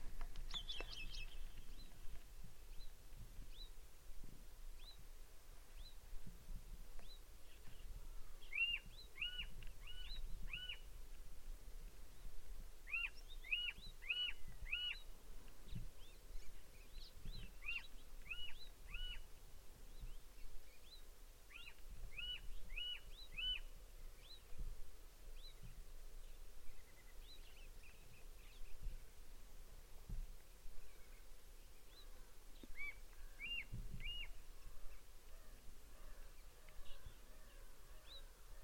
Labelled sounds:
Upland Buzzard (Buteo hemilasius)
- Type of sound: call
- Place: Thukje, India
- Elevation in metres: 4600
- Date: 2023-08-13 06:30